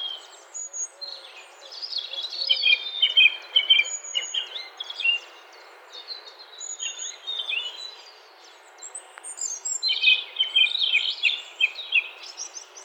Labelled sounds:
Song Thrush (Turdus philomelos)
- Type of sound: song